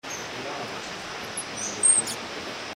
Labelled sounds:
Purple-throated Mountaingem (Lampornis calolaemus)
- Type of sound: call
- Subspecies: calolaemus
- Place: Bosque de Paz Biological Reserve, Costa Rica
- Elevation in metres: 800
- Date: 2012-07-09